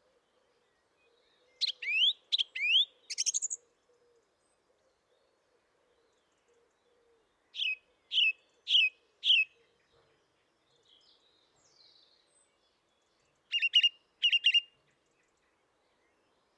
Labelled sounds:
Song Thrush (Turdus philomelos)